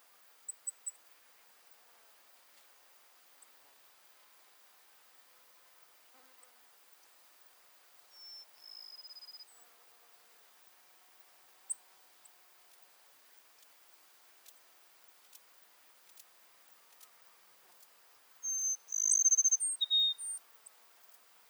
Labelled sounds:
Cassin's Sparrow (Peucaea cassinii)